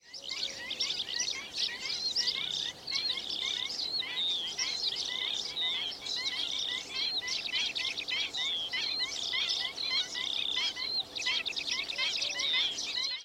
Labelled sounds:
Black-winged Stilt (Himantopus himantopus)
- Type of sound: flight call
- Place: Marais de Remoules (Camargue), Arles, Bouches-du-Rhone, France
- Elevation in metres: 0
- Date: 2020-06-01 06:30